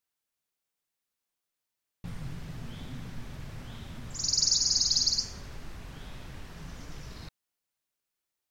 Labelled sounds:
Wood Warbler (Phylloscopus sibilatrix)
- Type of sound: song
- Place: Rammert, Tübingen-Bühl, Baden-Württemberg, Germany
- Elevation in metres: 400
- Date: 2011-06-18 10:40
- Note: without introduction, therefore confusion risk with Bonelli´s. Bird seen